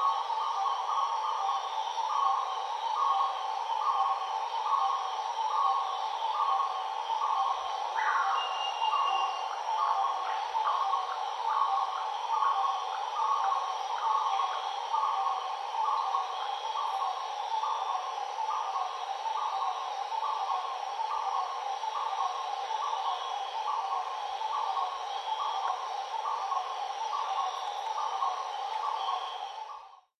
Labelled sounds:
Starred Wood Quail (Odontophorus stellatus)
- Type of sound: song